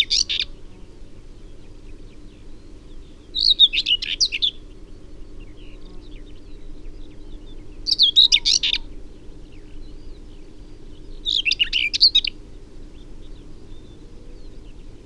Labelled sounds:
Common Whitethroat (Curruca communis)
- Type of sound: song